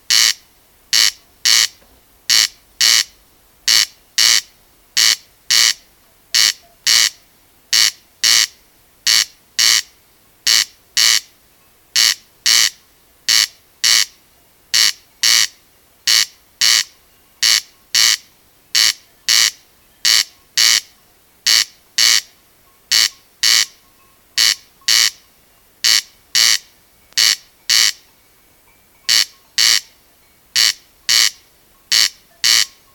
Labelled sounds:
Corn Crake (Crex crex)
- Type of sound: song